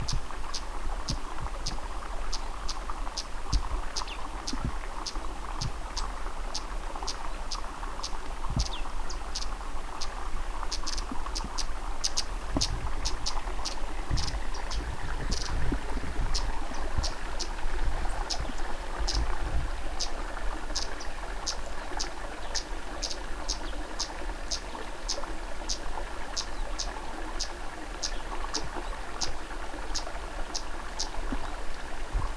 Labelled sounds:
Red-tailed Comet (Sappho sparganurus)
- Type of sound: call, flight call
- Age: adult
- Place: Reserva Provincial Divisadero Largo, Mendoza, Argentina
- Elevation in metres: 1020
- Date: 2024-04-01 08:28
- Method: in the hand
- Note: Vocalizando en las cercanías del Rio Divisadero. Calling near Divisadero river